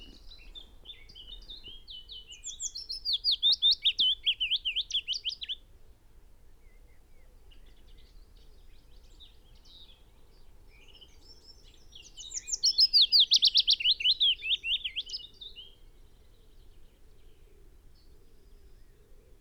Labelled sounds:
Willow Warbler (Phylloscopus trochilus)
- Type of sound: song
- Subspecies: trochilus
- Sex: male
- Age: adult
- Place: Ryedale District (near West Lutton), North Yorkshire, England, United Kingdom
- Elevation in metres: 100
- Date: 2022-05-20 07:17